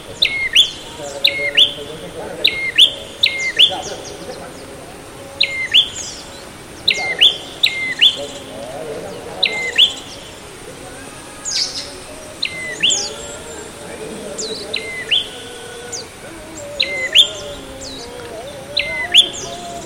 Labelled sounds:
Olive-backed Tailorbird (Orthotomus sepium)
- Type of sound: call
- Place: Cibodas Botanical Gardens, Java, Indonesia
- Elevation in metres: 1100
- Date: 2014-10-02 10:00